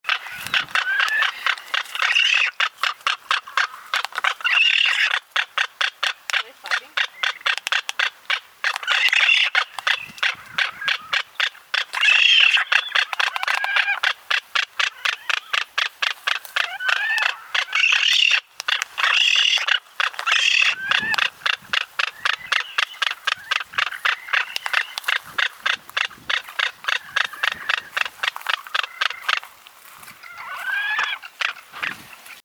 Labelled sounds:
Magnificent Frigatebird (Fregata magnificens)
- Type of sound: call
- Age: juvenile
- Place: Isla de la Plata, Manabí Province, Ecuador
- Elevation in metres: 90
- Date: 2017-12-17 14:30
- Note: Juvenile about 5ft away within colony of probably a couple thousand. Both vocalizations and bill snapping